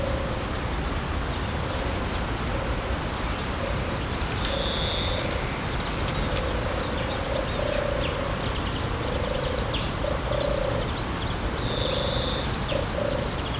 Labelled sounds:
European Turtle Dove (Streptopelia turtur)
- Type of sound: call
- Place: Mata Nacional das Dunas de Vila Real de Santo António (near Vila Real de Santo António), Vila Real de Santo António, Faro, Portugal
- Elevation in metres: 0
- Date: 2019-06-28 10:49